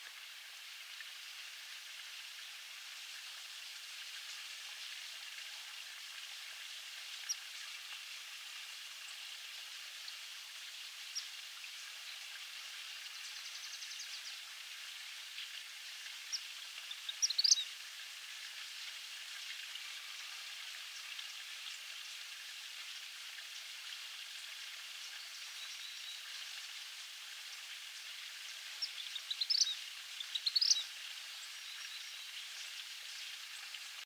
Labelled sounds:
Vermilion Flycatcher (Pyrocephalus obscurus)